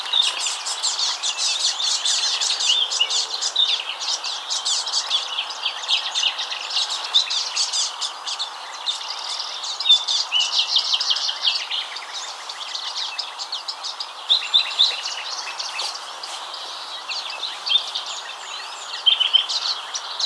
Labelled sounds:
Common Waxbill (Estrilda astrild)
- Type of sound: call, song
- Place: charca de diego puertas, los palacios, sevilla, andalucía, Spain
- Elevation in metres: 10
- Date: 2018-05-04 21:30